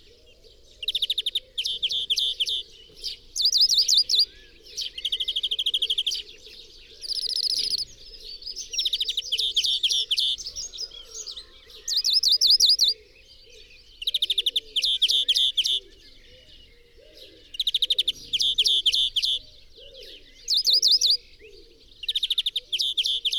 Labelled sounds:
European Greenfinch (Chloris chloris)
- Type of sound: call